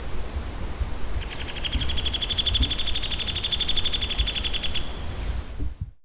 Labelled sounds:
Yellow-eared Woodpecker (Veniliornis maculifrons)
- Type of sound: song
- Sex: female
- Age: adult
- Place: Estrada do Ourives, Niterói, Rio de Janeiro, Brazil
- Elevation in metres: 100
- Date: 2021-04-18 08:40